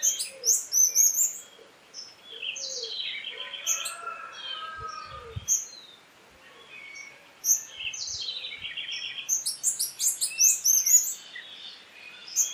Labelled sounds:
Crowned Slaty Flycatcher (Griseotyrannus aurantioatrocristatus)
- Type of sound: song